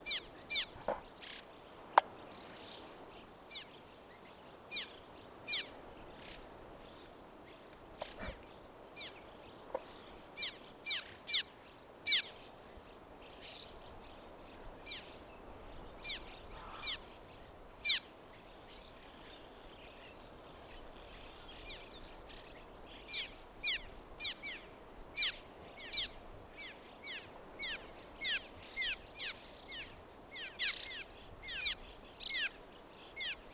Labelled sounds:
American Cliff Swallow (Petrochelidon pyrrhonota)
- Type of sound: alarm call, call
- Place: Peridot, Gila County, Arizona, United States
- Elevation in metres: 750
- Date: 2022-05-14 12:00